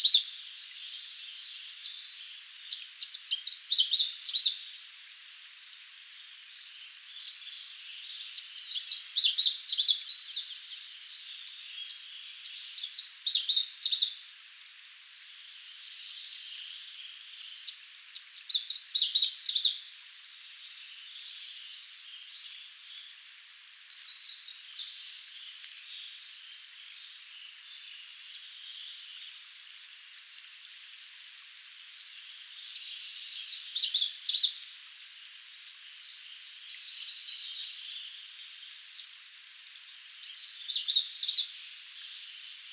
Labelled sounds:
Canada Warbler (Cardellina canadensis)
- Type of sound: song